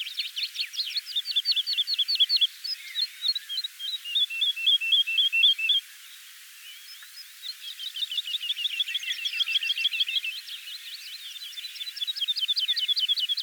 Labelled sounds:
Woodlark (Lullula arborea)
- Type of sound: song